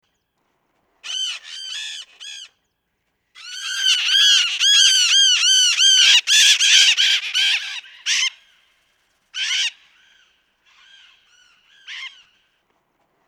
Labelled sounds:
Blue-crowned Parakeet (Thectocercus acuticaudatus)
- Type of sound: call
- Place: Rio Mizque canyon mouth, W Saipina, Santa Cruz, Bolivia
- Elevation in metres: 1400
- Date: 2013-08-17 08:10
- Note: natural vocalizations; calls from some of the same group as in XC189895, given when taking off